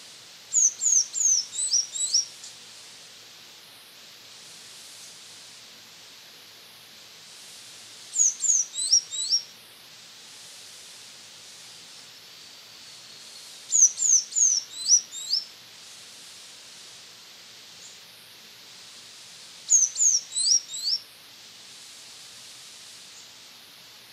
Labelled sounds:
Chestnut-headed Tanager (Thlypopsis pyrrhocoma)